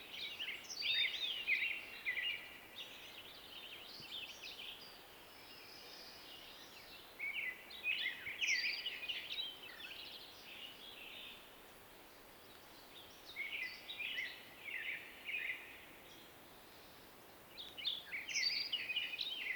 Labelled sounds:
Olive-sided Flycatcher (Contopus cooperi)
- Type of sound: song
- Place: Domano Park, Canada
- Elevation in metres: 600
- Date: 2022-06-12 06:00